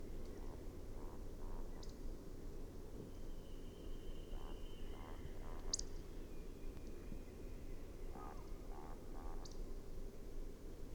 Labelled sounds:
Eurasian Woodcock (Scolopax rusticola)
- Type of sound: song
- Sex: male
- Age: adult
- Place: Bleekersvallei (near De Koog), Texel, Noord-Holland, Netherlands
- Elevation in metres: 10
- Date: 2023-05-03 04:30
- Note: Roding male in mixed forest